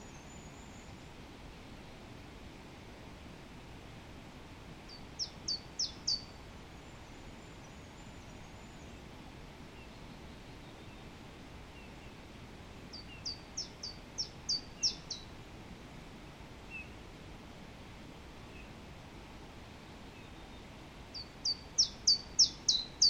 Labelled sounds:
Common Chiffchaff (Phylloscopus collybita)
- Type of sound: song